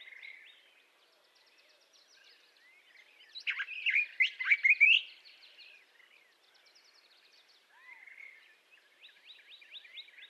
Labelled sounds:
Curve-billed Thrasher (Toxostoma curvirostre)
- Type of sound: song